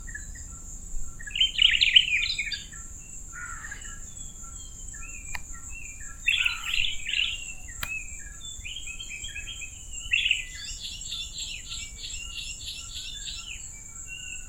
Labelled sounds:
Sombre Greenbul (Andropadus importunus)
- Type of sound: song
- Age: adult
- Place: Plot 41a, Garoda, Watamu, Kilifi County, Kenya
- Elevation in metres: 10
- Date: 2021-03-01 07:30
- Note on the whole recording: Recording slightly amplified and some background hiss removed. Habitat - suburban garden with a lot of bush and some tall trees; bird often perches on a Cassuarina tree to sing from or the nearby electricity cables